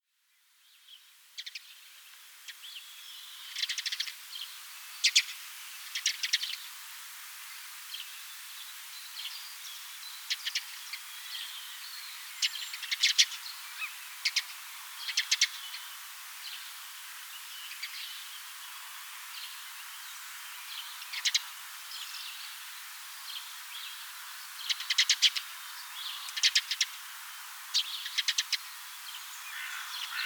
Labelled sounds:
Eurasian Tree Sparrow (Passer montanus)
- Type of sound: call, song
- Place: Eidsbotn, Levanger, Nord-Trøndelag, Norway
- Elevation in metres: 0
- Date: 2015-04-26 09:00